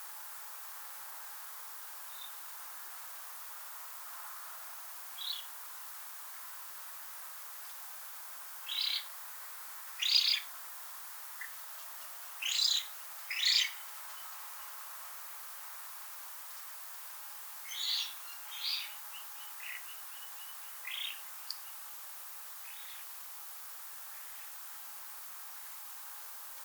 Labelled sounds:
Eurasian Spoonbill (Platalea leucorodia)
- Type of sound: flight call, nocturnal flight call
- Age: juvenile
- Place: Ida Gerhard, Netherlands
- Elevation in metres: 10
- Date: 2020-07-28 00:23